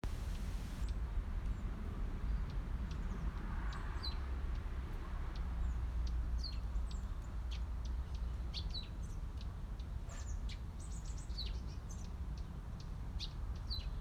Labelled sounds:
Dusky Warbler (Phylloscopus fuscatus)
- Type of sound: call
- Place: Freising, Oberbayern, Bayern, Germany
- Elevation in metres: 440
- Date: 2019-10-26 11:13